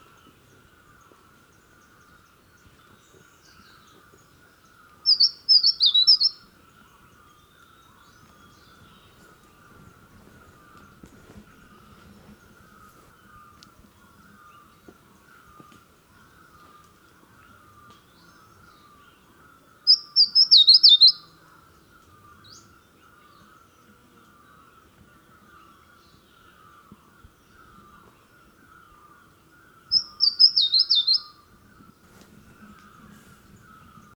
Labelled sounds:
White-spectacled Warbler (Phylloscopus intermedius)
- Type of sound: song